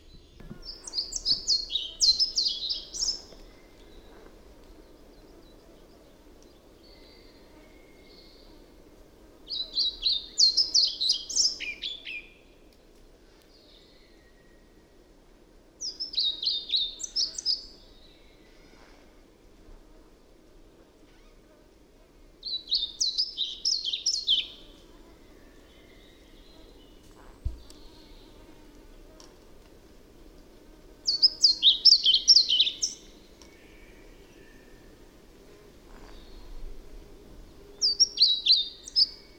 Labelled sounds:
European Pied Flycatcher (Ficedula hypoleuca)
- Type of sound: song
- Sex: male
- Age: adult
- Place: Bökemåla, Ronneby Municipality, Blekinge län, Sweden
- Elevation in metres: 110
- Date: 2021-05-13 09:30